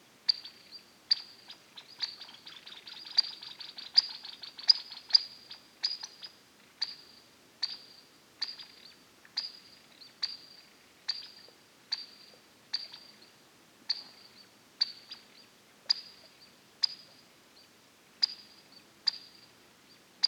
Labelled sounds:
Black-fronted Dotterel (Elseyornis melanops)
- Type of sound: call